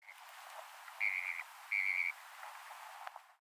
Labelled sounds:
Eurasian Dotterel (Charadrius morinellus)
- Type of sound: call
- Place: Gmina Iłowo-Osada (near Narzym), Działdowo County, Warmian-Masurian Voivodeship, Poland
- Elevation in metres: 160
- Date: 2013-08-17 09:30
- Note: Habitat: farmland. Two adult birds sitting on the ground